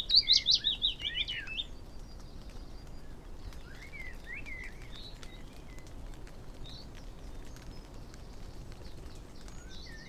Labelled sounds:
Willow Warbler (Phylloscopus trochilus)
- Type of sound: song